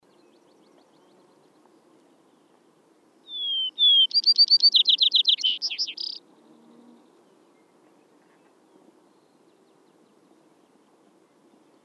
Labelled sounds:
Vesper Sparrow (Pooecetes gramineus)
- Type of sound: song
- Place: Elko County, Nevada, United States
- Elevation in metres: 2000
- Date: 2019-06-11 06:43
- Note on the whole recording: This is almost certainly the SAME individual in XC482289 recorded the following day from the SAME perch. The song elements used are very nearly identical and given in the same order. Since there seems to be little sharing of song elements between nearby birds, AND given the same perch, this seems highly likely to be the same bird